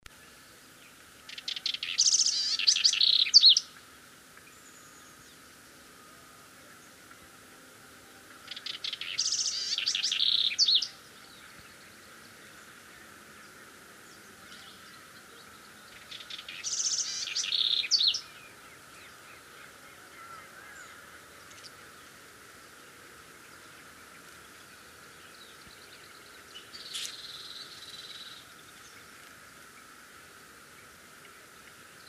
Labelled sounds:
House Wren (Troglodytes aedon)
- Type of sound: Song
- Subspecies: chilensis
- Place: Mahuida, La Reina, Santiago, Chile
- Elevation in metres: 900
- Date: 2009-09-26 09:30
- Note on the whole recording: Chilean name: Chercán